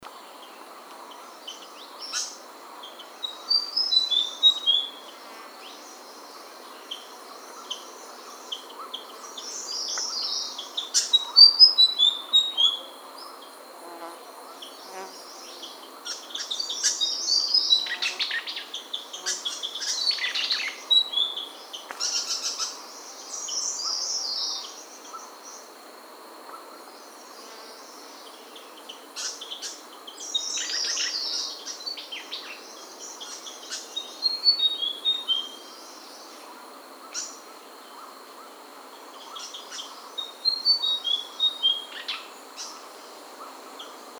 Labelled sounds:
White-throated Fantail (Rhipidura albicollis)
- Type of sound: song
- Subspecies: cinerascens
- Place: east of Ho Tuyen Lam Lake, Dalat Plateau, Lam Ha District, Lâm Đồng, Vietnam
- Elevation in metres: 1550
- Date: 2014-03-08 14:07